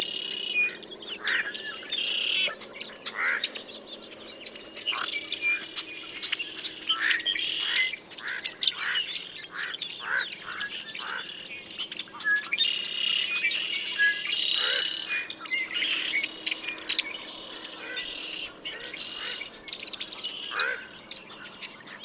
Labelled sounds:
Chihuahuan Raven (Corvus cryptoleucus)
- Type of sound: call
- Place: 10 km S of Van Horn, Culberson, Texas, United States
- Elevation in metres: 1200
- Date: 2008-03-29 15:00
- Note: Large loose flock of ravens feeding in roadside orchard in open country